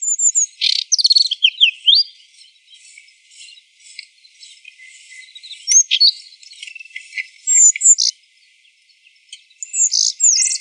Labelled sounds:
Sabota Lark (Calendulauda sabota)
- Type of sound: song
- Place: Klerksdorp, Southern DC, North West, South Africa
- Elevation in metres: 1400
- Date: 2018-12-27 07:00